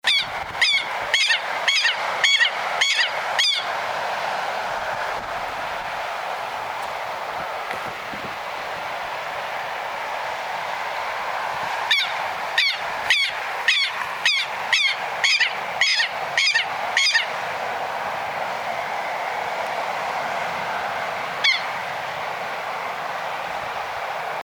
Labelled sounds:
Southern Lapwing (Vanellus chilensis)
- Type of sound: call
- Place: Camarones, Florentino Ameghino, Chubut, Argentina
- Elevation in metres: 10
- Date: 2018-02-07 19:00